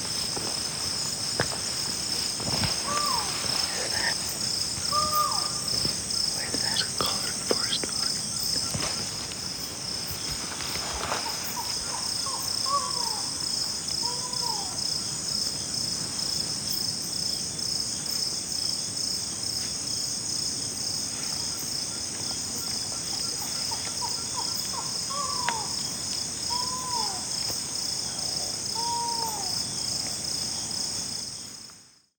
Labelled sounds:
Colima Pygmy Owl (Glaucidium palmarum)
- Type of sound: song